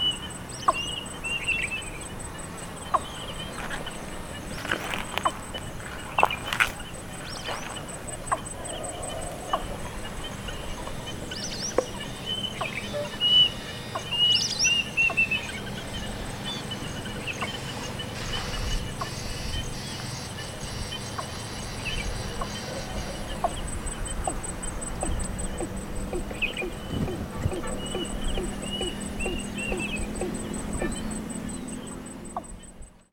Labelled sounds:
Watercock (Gallicrex cinerea)
- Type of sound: call